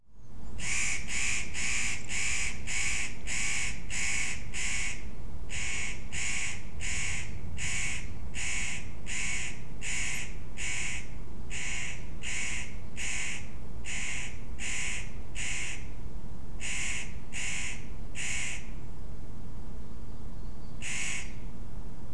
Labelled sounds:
Spotted Nutcracker (Nucifraga caryocatactes)
- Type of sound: call
- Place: Brin, Jovençan, Valle d'Aosta, Italy
- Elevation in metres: 1600
- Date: 2020-07-30 07:30
- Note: Recorded using Song Meter 4 (Wildlife Acoustics)